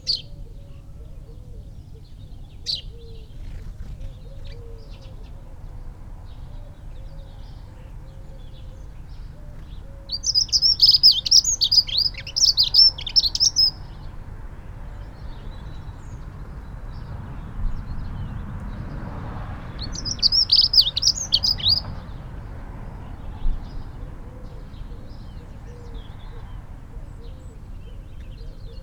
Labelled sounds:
Eurasian Tree Sparrow (Passer montanus)
- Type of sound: call